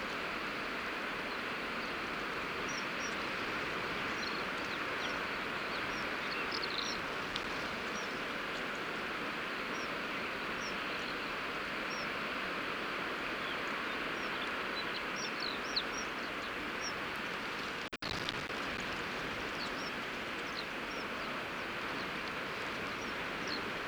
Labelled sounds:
Eurasian Skylark (Alauda arvensis)